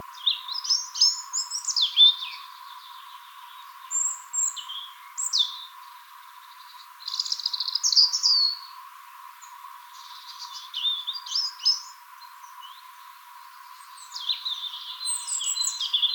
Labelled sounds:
European Robin (Erithacus rubecula)
- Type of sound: song
- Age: adult
- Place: Keinumäki, Helsinki, Uusimaa, Finland
- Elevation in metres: 10
- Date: 2020-04-11 08:00
- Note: Removed some low frequency background noise